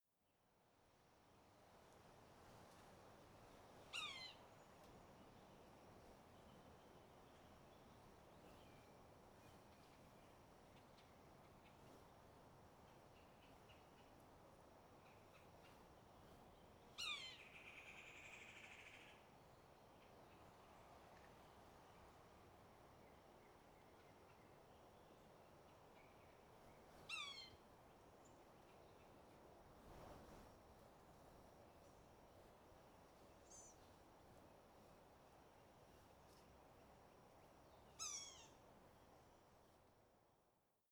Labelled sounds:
Grey Catbird (Dumetella carolinensis)
- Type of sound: call
- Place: Naples, Collier County, Florida, United States
- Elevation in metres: 10
- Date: 2019-02-25 07:00